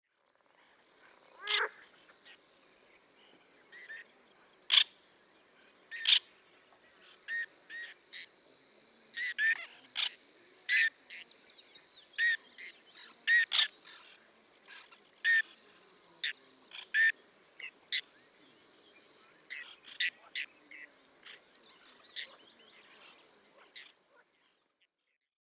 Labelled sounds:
Whiskered Tern (Chlidonias hybrida)
- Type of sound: call
- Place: Biebrza National Park, Poland
- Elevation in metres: 110
- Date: 2016-05-10 10:29
- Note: Same recording as XC328631